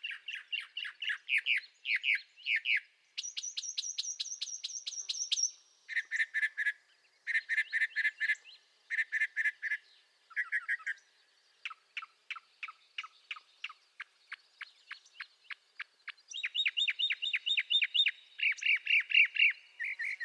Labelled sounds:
Northern Mockingbird (Mimus polyglottos)